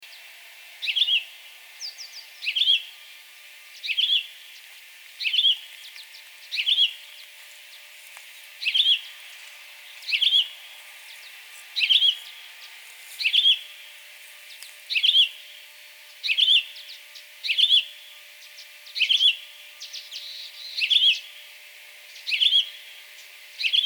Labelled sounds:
Cassin's Finch (Haemorhous cassinii)
- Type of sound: call
- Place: Big Sky, Gallatin County, Montana, United States
- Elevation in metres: 1900
- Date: 2016-07-26 08:25